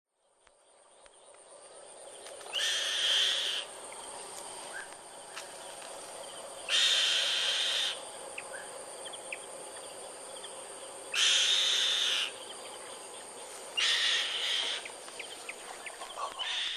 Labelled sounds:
Black-winged Kite (Elanus caeruleus)
- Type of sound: Screech & whistle
- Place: Tram Chim National Park, Vietnam
- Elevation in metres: 4
- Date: 2009-04-04 18:00